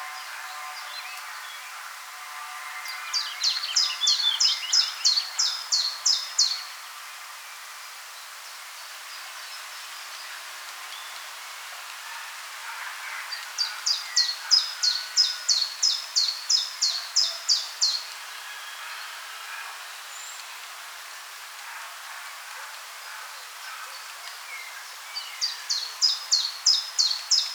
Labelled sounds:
Common Chiffchaff (Phylloscopus collybita)
- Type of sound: song
- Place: Mariekerke Bornemstraat (near Bornem), Antwerpen, Vlaams Gewest, Belgium
- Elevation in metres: 10
- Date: 2024-04-08 16:50
- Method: in the hand